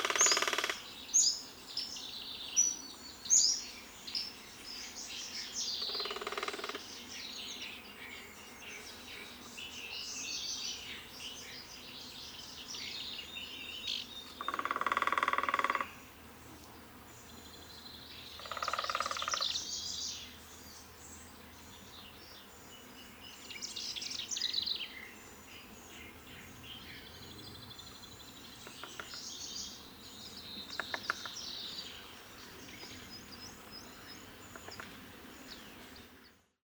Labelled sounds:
Nuttall's Woodpecker (Dryobates nuttallii)
- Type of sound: drumming